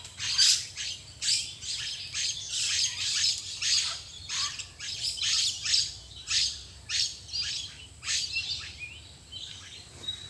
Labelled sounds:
Varied Lorikeet (Psitteuteles versicolor)
- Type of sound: call
- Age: adult
- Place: Lee Point, Darwin Municipality, Northern Territory, Australia
- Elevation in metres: 10
- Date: 2022-08-13 07:58
- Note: vocalising while feeding and foraging in flowering eucalypts